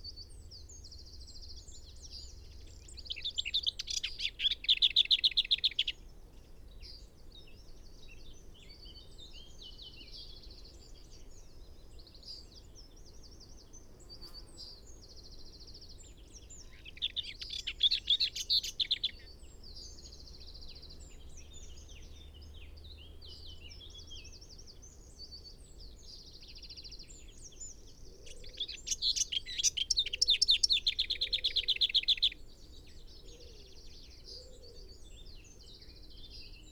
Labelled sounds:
Lesser Whitethroat (Curruca curruca)
- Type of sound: song